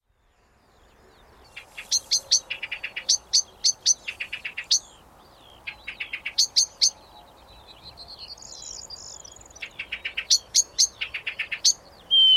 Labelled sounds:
Blyth's Reed Warbler (Acrocephalus dumetorum)
- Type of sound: song
- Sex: male
- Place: Gmina Żórawina (near Galowice), wrocławski, Województwo dolnośląskie, Poland
- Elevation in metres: 140
- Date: 2015-06-25 07:30